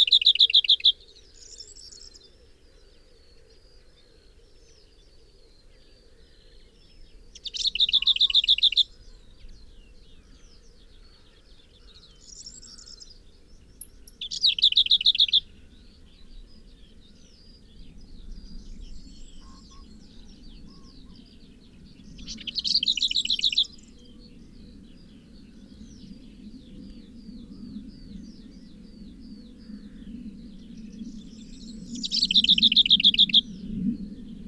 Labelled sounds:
Lesser Whitethroat (Curruca curruca)
- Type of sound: song